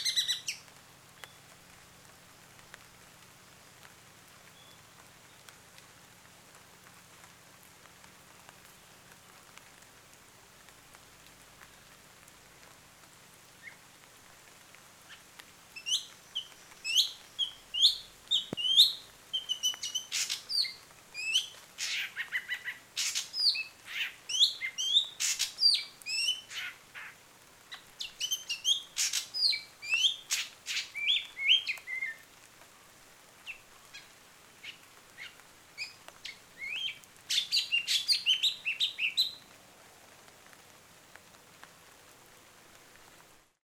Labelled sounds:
Bronzed Drongo (Dicrurus aeneus)
- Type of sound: call